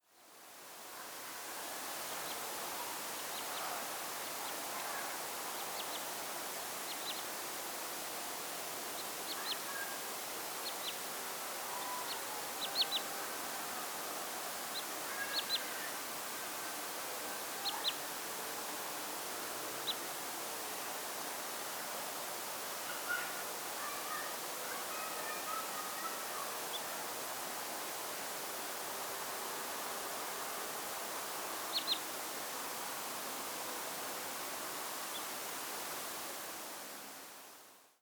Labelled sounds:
Wood Sandpiper (Tringa glareola)
- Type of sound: nocturnal flight call
- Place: Hoboken, Antwerpen, Vlaanderen, Belgium
- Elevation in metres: 10
- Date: 2020-04-26 22:30